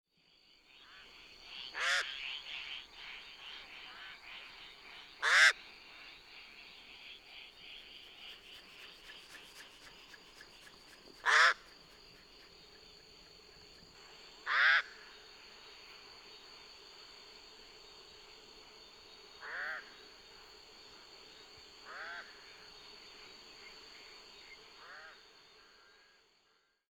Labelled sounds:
Pied Crow (Corvus albus)
- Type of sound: call
- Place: Isalo National Park, Isalo, Madagascar
- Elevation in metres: 800
- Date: 2015-11-03 04:56
- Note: Frogs in background